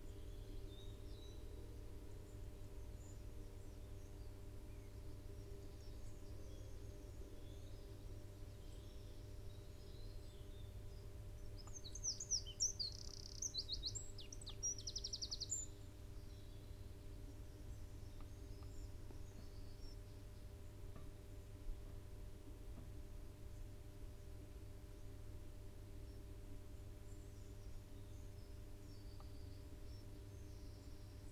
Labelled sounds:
Eurasian Wren (Troglodytes troglodytes)
- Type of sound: song